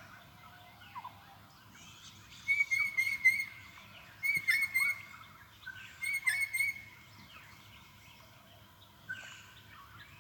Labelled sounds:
Yellow-throated Miner (Manorina flavigula)
- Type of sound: dawn song